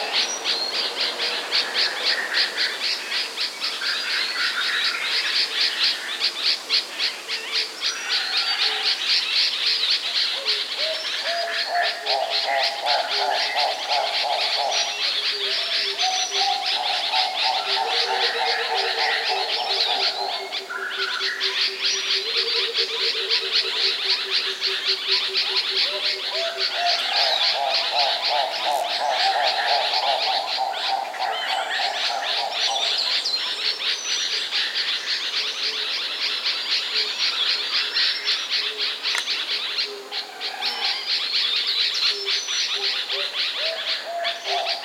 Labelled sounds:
Livingstone's Turaco (Tauraco livingstonii)
- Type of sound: song